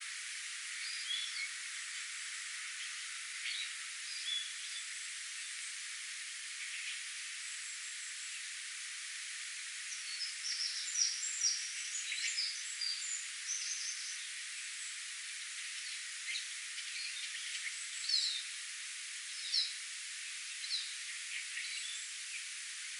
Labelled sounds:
Eurasian Siskin (Spinus spinus)
- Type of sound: call, song
- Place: Siebentischwald, Augsburg, Bavarian Swabia, Bavaria, Germany
- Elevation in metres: 500
- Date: 2014-10-18 10:00